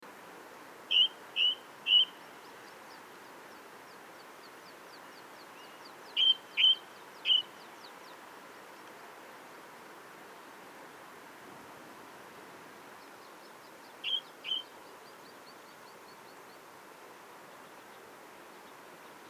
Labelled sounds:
Ring Ouzel (Turdus torquatus)
- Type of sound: call, song
- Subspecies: torquatus
- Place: Stor-Mittåkläppen, Härjedalen, Sweden
- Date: 2011-06-21 11:17